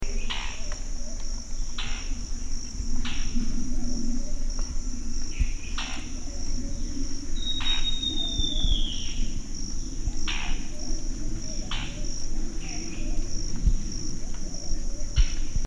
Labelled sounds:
Buff-throated Foliage-gleaner (Automolus ochrolaemus)
- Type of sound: call
- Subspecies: auricularis
- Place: Fazenda Marandu, Juína, Mato Grosso, Brazil
- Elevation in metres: 320
- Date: 2012-01-17 10:20